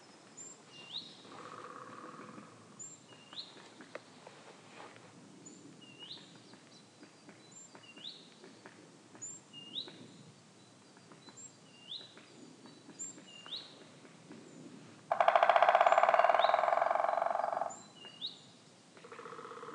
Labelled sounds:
White-backed Woodpecker (Dendrocopos leucotos)
- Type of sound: drumming